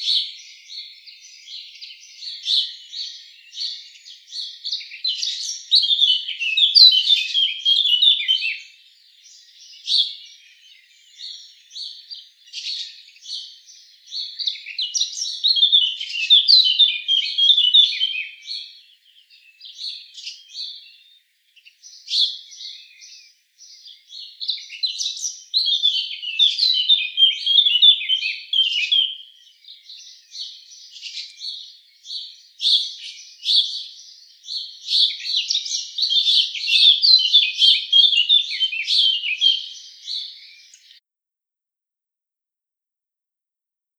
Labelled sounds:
Eurasian Blackcap (Sylvia atricapilla)
- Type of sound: song